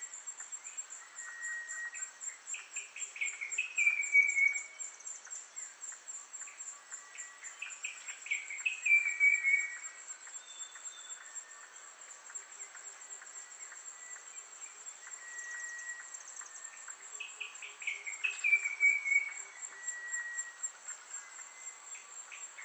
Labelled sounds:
Puvel's Illadopsis (Illadopsis puveli)
- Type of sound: song